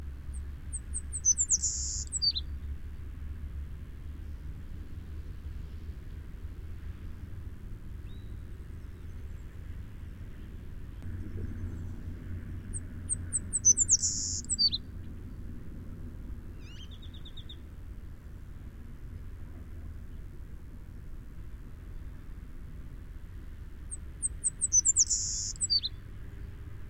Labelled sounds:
Savannah Sparrow (Passerculus sandwichensis)
- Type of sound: song
- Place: Atlacomulco, Atlacomulco, State of Mexico, Mexico
- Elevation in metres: 2500
- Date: 2014-07-25 08:00
- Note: on top of a small plants, responding at other birds singing around